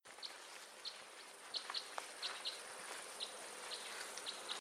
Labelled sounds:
Red Crossbill (Loxia curvirostra)
- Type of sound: flight call
- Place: Arrondissement de Saint-Flour (near Saint-Urcize), Cantal, Auvergne-Rhône-Alpes, France
- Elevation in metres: 1300
- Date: 2021-07-22 15:00